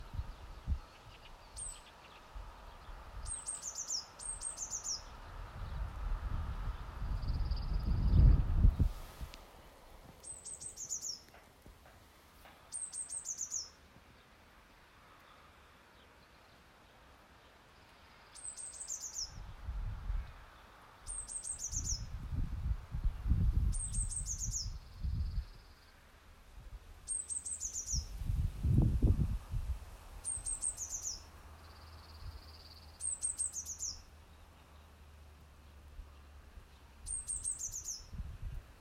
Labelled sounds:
Eurasian Blue Tit (Cyanistes caeruleus)
- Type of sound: call
- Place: Gela, Provincia di Caltanissetta, Sicilia, Italy
- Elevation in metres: 110
- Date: 2019-04-07 17:30